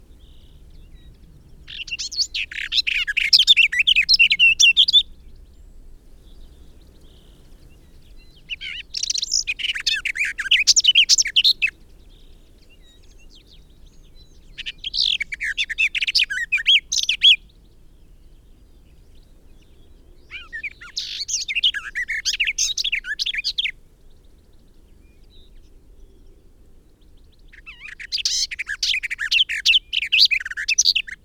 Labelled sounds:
Garden Warbler (Sylvia borin)
- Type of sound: song
- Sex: male
- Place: Ryedale District (near Helperthorpe), North Yorkshire, England, United Kingdom
- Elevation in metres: 80
- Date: 2011-06-01 06:50